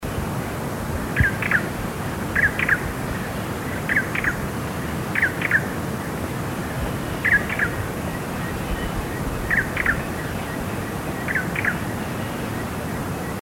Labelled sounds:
Plain-tailed Wren (Pheugopedius euophrys)
- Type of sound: call
- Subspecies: longipes
- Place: Morona-Santiago: PN Sangay, Ecuador
- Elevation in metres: 2635
- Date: 2006-09-09 09:15